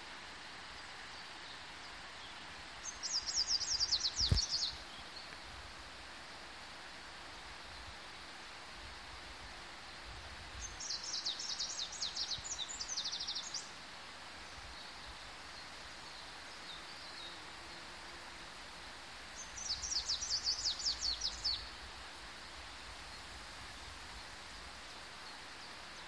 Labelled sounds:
Greenish Warbler (Phylloscopus trochiloides)
- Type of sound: song